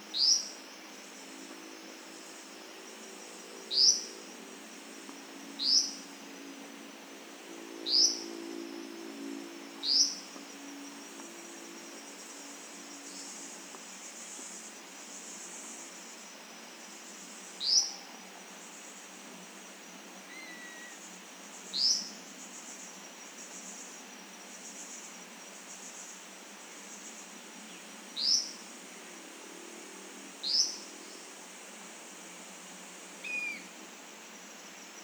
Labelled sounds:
Yellow-olive Flatbill (Tolmomyias sulphurescens)
- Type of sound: song